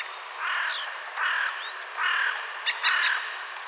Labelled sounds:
Carrion Crow (Corvus corone)
- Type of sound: call
- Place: Baikal Ringing Station, Tankhoy, Irkutsk, Russian Federation
- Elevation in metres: 440
- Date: 2018-05-23 07:45